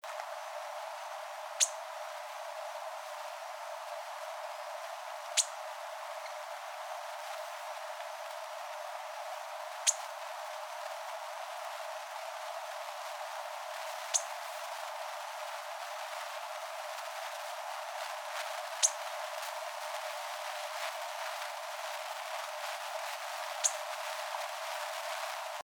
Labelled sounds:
Black-faced Tanager (Schistochlamys melanopis)
- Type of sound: call
- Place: Jauru, Mato Grosso, Brazil
- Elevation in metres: 500
- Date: 2014-03-25 10:00